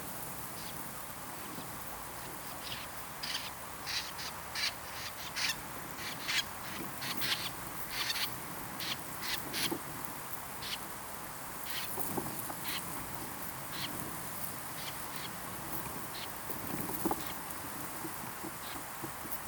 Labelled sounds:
Common Snipe (Gallinago gallinago)
- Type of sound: flight call, nocturnal flight call
- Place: Gif-sur-Yvette, Essonne, Île-de-France, France
- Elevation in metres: 60
- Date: 2020-12-07 17:30